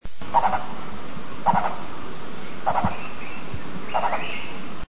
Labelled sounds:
Blue-bearded Bee-eater (Nyctyornis athertoni)
- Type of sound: call
- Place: Doi Chiang Dao, Thailand